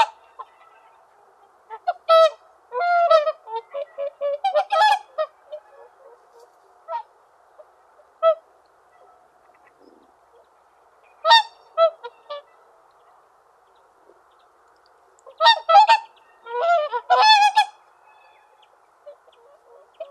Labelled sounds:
Whooper Swan (Cygnus cygnus)
- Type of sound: call